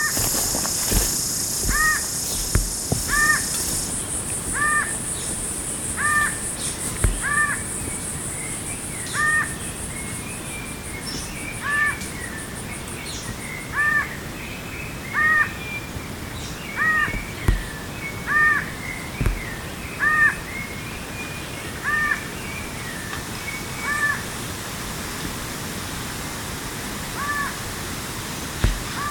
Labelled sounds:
Variable Antshrike (Thamnophilus caerulescens)
- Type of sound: call
- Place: PP Urugua-i, Misiones, Argentina
- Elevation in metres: 320
- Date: 2018-12-02 12:00